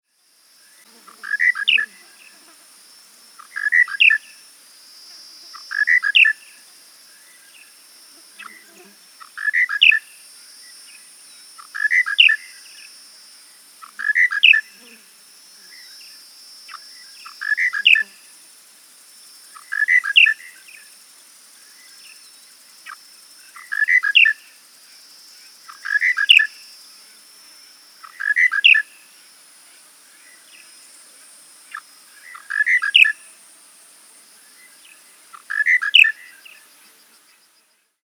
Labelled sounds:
Monotonous Lark (Mirafra passerina)
- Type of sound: song
- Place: Vaalkop Dam, Bird Sanctuary section, North West, South Africa
- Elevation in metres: 1000
- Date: 2016-12-23 09:30
- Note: Afte rains, this species can occur at incredible densities - several birds are often calling in close proximity. This individual often made an extra, soft, introductory note before its song phrases. Calling from a small tree within sparse, green grassland in a savanna clearing